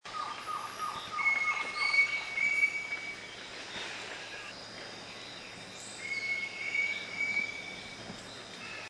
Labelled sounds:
Ringed Woodpecker (Celeus torquatus)
- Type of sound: song
- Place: Novo Progresso, Pará, Brazil
- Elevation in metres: 100
- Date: 2008-07-24 08:00
- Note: land forest. Interval between sequences shortened